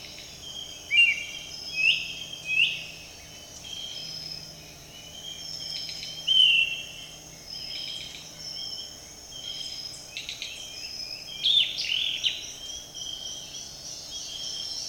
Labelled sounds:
Lawrence's Thrush (Turdus lawrencii)